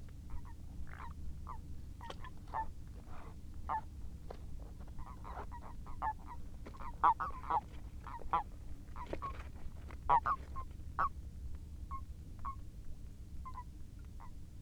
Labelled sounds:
Common Toad (Bufo bufo)
- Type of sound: advertisement call